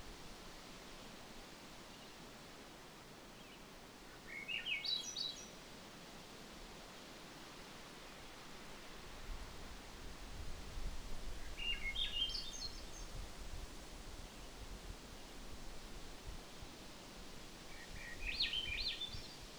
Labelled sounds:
Hermit Thrush (Catharus guttatus)
- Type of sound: song